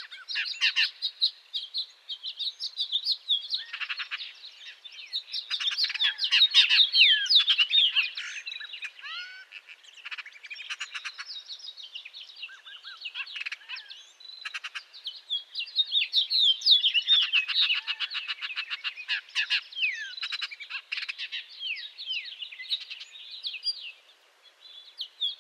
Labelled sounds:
Bullock's Oriole (Icterus bullockii)